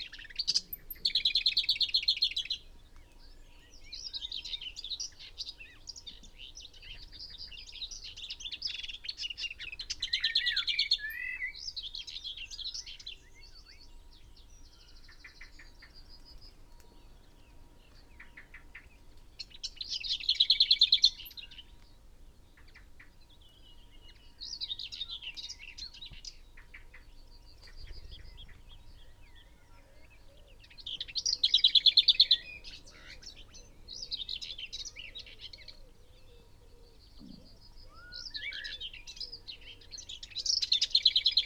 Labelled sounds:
Lesser Whitethroat (Curruca curruca)
- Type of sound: song